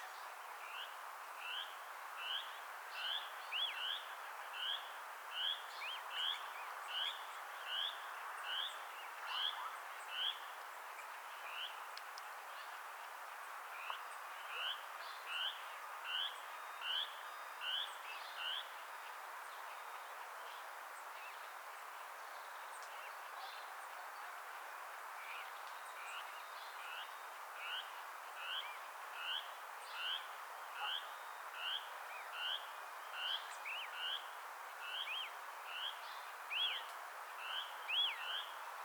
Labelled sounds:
Dusky Tapaculo (Scytalopus fuscus)
- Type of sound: song